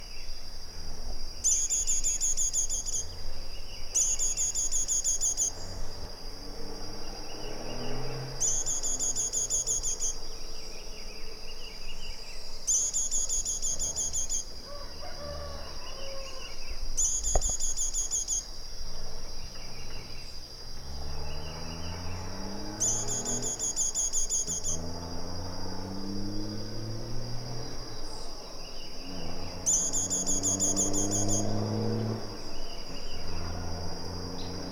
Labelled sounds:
White-throated Hummingbird (Leucochloris albicollis)
- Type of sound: alarm call
- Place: Taió, Santa Catarina, Brazil
- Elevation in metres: 340
- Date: 2018-12-29 09:00